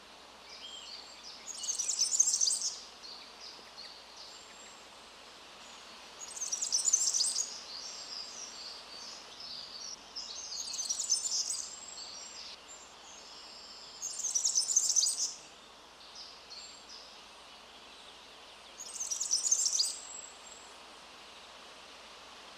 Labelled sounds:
European Serin (Serinus serinus)
- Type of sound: song
- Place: Îles Chausey, Granville, Manche, Normandie, France
- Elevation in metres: 10
- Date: 2022-05-13 09:00